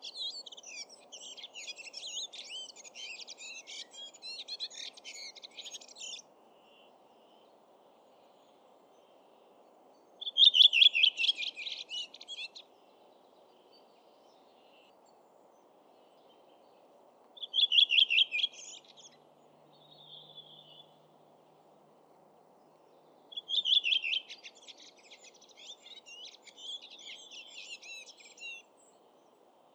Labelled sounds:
Redwing (Turdus iliacus)
- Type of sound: song
- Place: Baggböle, Umeå, Västerbottens län, Sweden
- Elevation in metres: 10
- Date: 2017-04-28 08:00